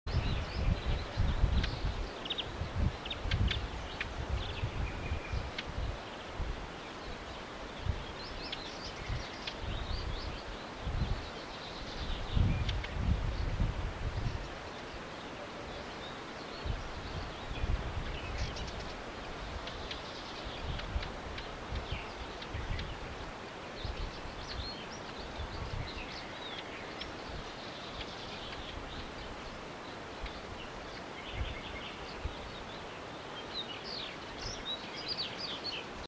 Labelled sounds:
Subalpine Warbler (Sylvia cantillans)
- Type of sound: call
- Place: cerca del pantano de la minilla, sevilla, andalucía, Spain
- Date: 2015-05-21